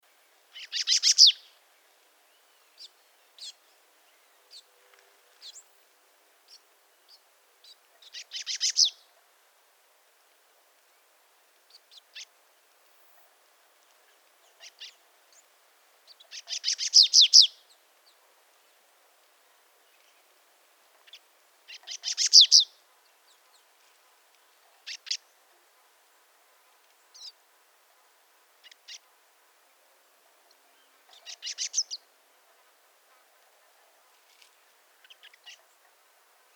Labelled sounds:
Drab Seedeater (Sporophila simplex)
- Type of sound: song
- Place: Bagua Chica, Amazonas, Peru
- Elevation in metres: 530
- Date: 2010-01-05 08:30
- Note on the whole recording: some rain noise on the parabola, especially towards the end of the cut. Song from a basic plumaged bird